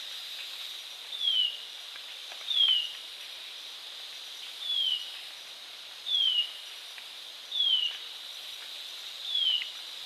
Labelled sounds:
Alagoas Antwren (Myrmotherula snowi)
- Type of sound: song